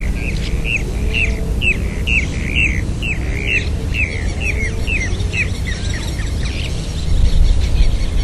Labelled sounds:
Brown Cacholote (Pseudoseisura lophotes)
- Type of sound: song
- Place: Salto, Salto, Uruguay
- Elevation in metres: 10
- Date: 2012-05-26 10:00